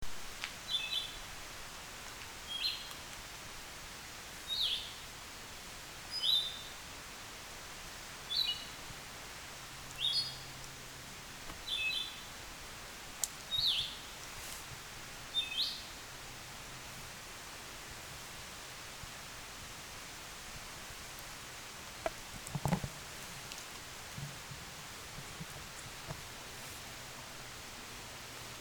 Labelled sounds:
Andean Solitaire (Myadestes ralloides)
- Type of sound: song
- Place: Reserva La Romera, Sabaneta, Antioquia, Colombia
- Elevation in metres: 1900
- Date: 2014-02-23 08:39